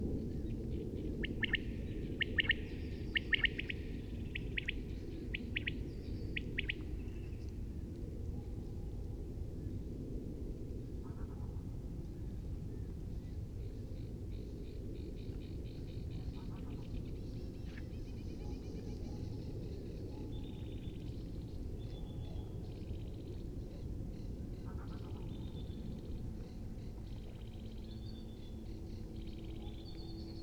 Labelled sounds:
Common Quail (Coturnix coturnix)
- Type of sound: song
- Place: Häcklebergsviken, Trögden, Uppsala län, Sweden
- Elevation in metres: 0
- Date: 2023-06-15 23:34
- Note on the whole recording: SNR 46dB(ISO/ITU)